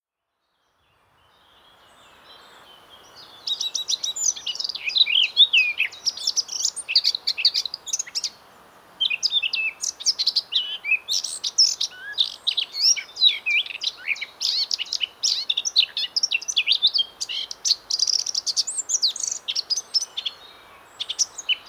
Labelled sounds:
Eurasian Blackcap (Sylvia atricapilla)
- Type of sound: plastic song, song
- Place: Hattem, Hattem, Gelderland, Netherlands
- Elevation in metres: 40
- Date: 2017-04-07 09:06
- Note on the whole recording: going from subsong to plastic song